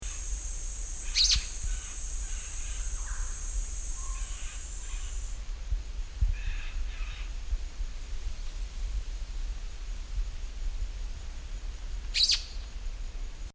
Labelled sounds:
White-bellied Cuckooshrike (Coracina papuensis)
- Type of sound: call
- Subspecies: oriomo
- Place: Lakefield National Park, QLD, Australia
- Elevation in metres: 30